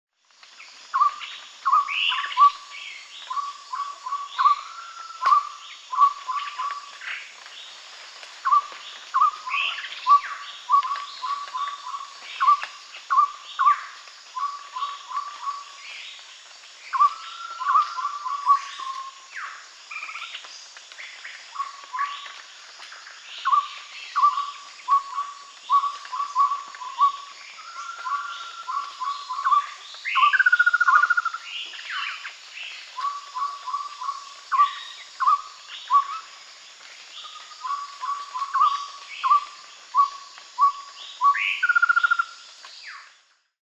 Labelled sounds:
Chestnut-rumped Babbler (Stachyris maculata)
- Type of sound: song
- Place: Kawag Danum, Sabah, Borneo, Malaysia
- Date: 2017-02-18 09:30